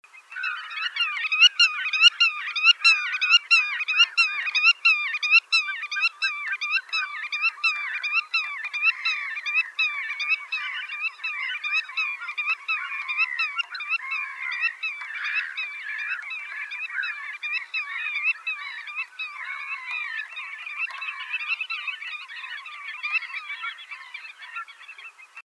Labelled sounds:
Black-tailed Godwit (Limosa limosa)
- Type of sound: song
- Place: Gmina Dąbrówka (near Kuligów), Wołomin County, Masovian Voivodeship, Poland
- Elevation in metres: 80
- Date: 2014-03-23 16:00